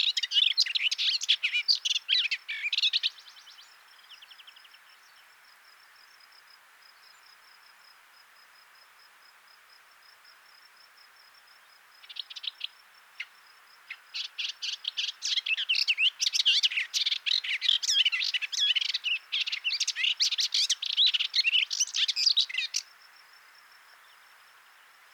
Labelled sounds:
Melodious Warbler (Hippolais polyglotta)
- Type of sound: song